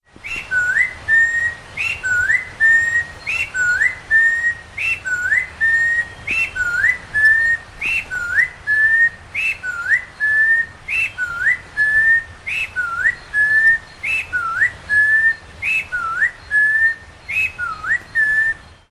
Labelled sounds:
Large Wren-Babbler (Turdinus macrodactylus)
- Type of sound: call, song
- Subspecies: lepidopleura
- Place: Gunung Halimun-Salak National Park, West Java, Indonesia
- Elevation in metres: 1600
- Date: 2014-06-18 07:00